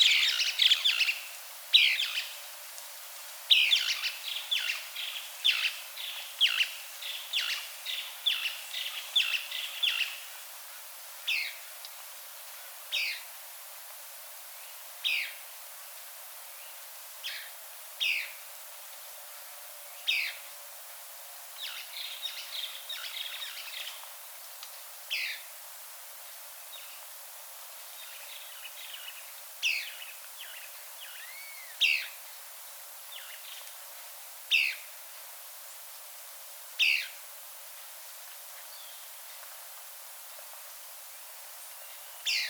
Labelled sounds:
Belted Flycatcher (Xenotriccus callizonus)
- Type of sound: call